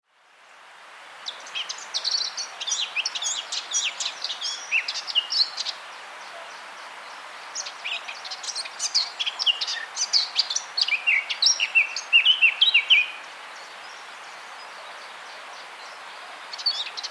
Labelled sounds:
Eurasian Blackcap (Sylvia atricapilla)
- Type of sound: song
- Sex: male
- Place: Sisalde, Ames, A Coruña, Galicia, Spain
- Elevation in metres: 30
- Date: 2021-03-21 09:30
- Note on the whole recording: plastic song?